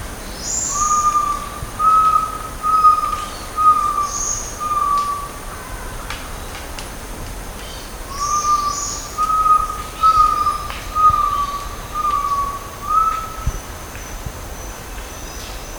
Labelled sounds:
Tawny-faced Quail (Rhynchortyx cinctus)